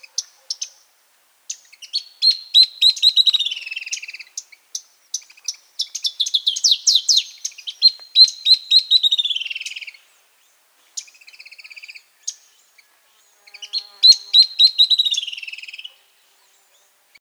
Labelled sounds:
Line-cheeked Spinetail (Cranioleuca antisiensis)
- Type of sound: song